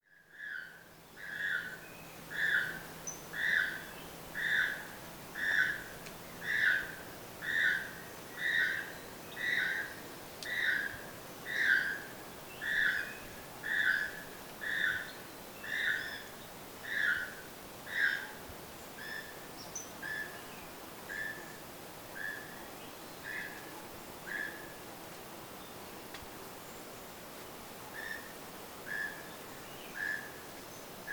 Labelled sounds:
Choco Toucan (Ramphastos brevis)
- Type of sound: song
- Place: Reserva Natural río Ñambí, Vereda el Barro, Altaquer, Barbacoas, Nariño., Colombia
- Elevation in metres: 1150
- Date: 2014-01-27 08:43
- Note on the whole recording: Distance: 50 m to mic. ID accurancy: 100%. Habitat: Canopy of low montane rain forest border. Code: NAMBI _1477. TASCAM DR 100 MKII with Sennheiser ME 66